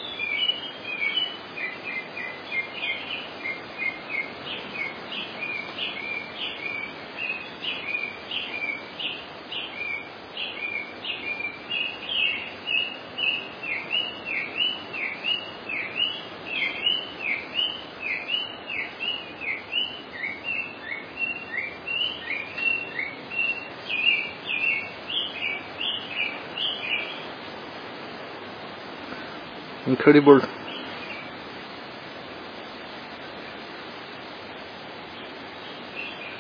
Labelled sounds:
African Thrush (Turdus pelios)
- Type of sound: song